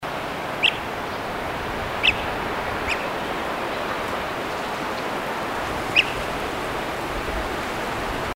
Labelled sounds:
Blue-tailed Bee-eater (Merops philippinus)
- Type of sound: call
- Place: Laem Phak Bia, Phetchaburi, Thailand
- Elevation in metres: 0
- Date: 2012-01-22
- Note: Several birds flying from wires over a pond hawking for insects